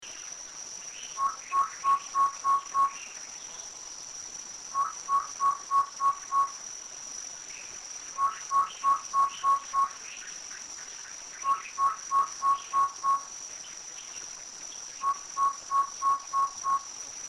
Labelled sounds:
White-spotted Flufftail (Sarothrura pulchra)
- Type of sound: song
- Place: Wli-Todzi, above Wli Falls near Hohoe, Volta, Ghana
- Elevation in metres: 700
- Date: 2013-06-19 06:30